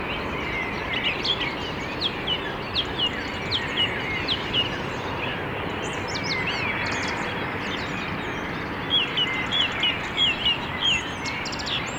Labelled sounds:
Song Thrush (Turdus philomelos)
- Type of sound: imitation, song, mimicry/imitation
- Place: Illmündung, Feldkirch, Vorarlberg, Austria
- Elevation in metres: 420
- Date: 2021-04-02 05:20